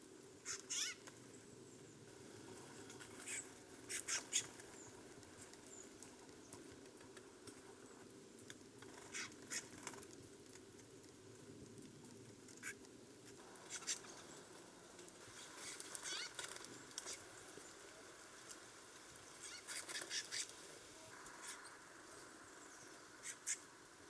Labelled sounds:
Brambling (Fringilla montifringilla)
- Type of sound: call
- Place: Raizeux, Yvelines, Île-de-France, France
- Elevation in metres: 130
- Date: 2022-01-21 12:30
- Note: Fighting at the birdfeeder